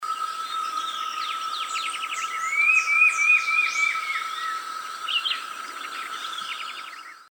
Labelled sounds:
Red-billed Scythebill (Campylorhamphus trochilirostris)
- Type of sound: song
- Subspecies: major
- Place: Jeremoabo, BA. Fazenda Estreito, Brazil
- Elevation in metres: 300
- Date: 2004-03-26 05:22